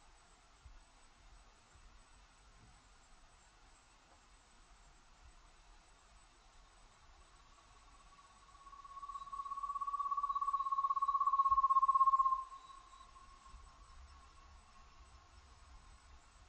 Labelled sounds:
Buff-fronted Owl (Aegolius harrisii)
- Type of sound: call